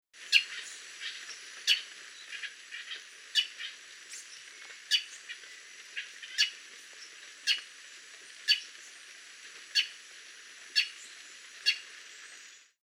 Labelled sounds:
Black-striped Sparrow (Arremonops conirostris)
- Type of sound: call
- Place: Esquinas lodge, Piedras Blancas NP, Puntarenas, Costa Rica
- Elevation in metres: 100
- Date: 2010-03-20 16:45